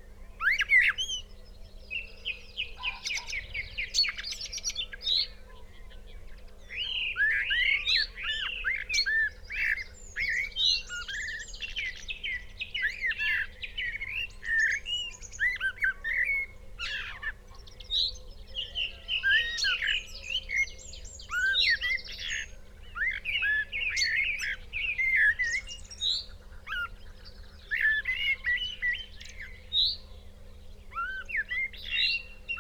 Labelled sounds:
Song Thrush (Turdus philomelos)
- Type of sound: song